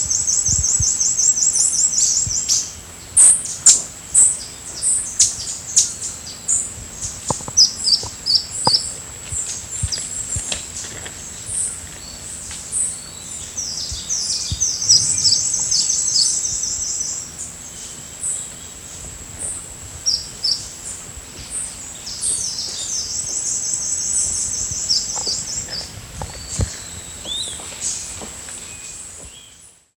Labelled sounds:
Grey-mantled Wren (Odontorchilus branickii)
- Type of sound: song